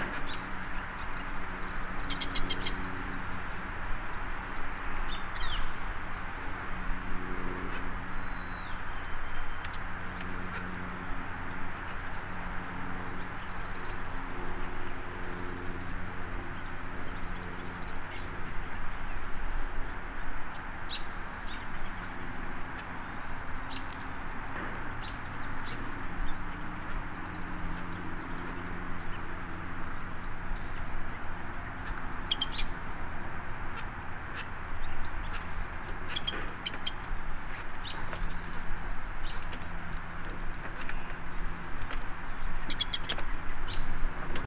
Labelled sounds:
Virginia Rail (Rallus limicola)
- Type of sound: Recorded on a Marantz PMD661 recorder using a Sennheiser ME66 microphone. playback-used:no